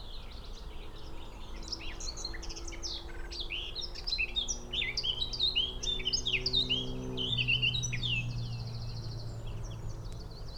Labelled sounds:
Eurasian Blackcap (Sylvia atricapilla)
- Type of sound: song